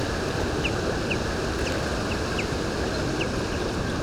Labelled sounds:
Common Chaffinch (Fringilla coelebs)
- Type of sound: flight call
- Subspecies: coelebs
- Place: Oudewater, Oudewater, Utrecht, Netherlands
- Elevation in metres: 0
- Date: 2021-01-30 9:45